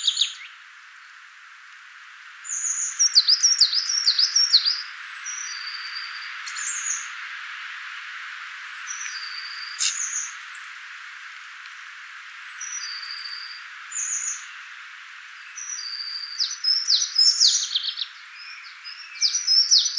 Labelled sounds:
Coal Tit (Periparus ater)